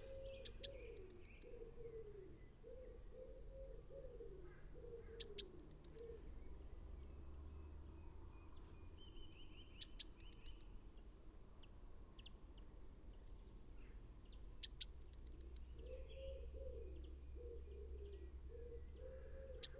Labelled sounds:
Eurasian Blue Tit (Cyanistes caeruleus)
- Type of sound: song